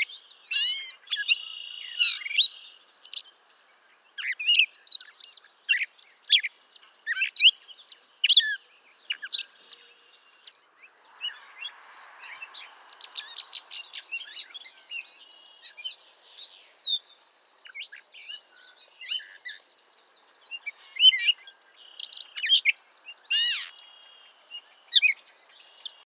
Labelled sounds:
Grey Catbird (Dumetella carolinensis)